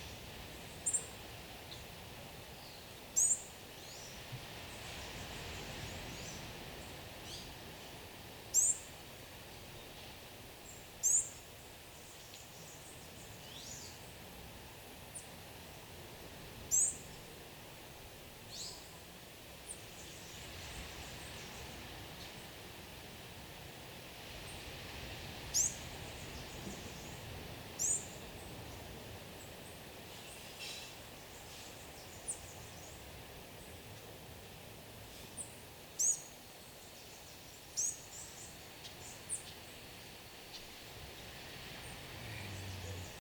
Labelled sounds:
Flame-crested Tanager (Loriotus cristatus)
- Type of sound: call